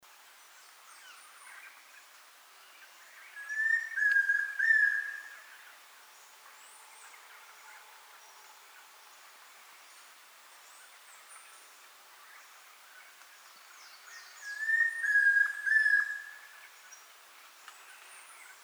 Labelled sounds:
Chestnut-crowned Antpitta (Grallaria ruficapilla)
- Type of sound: song
- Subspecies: perijana
- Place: Below Mashiramo, Cesar, Colombia
- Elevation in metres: 2300
- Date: 2022-11-13 06:46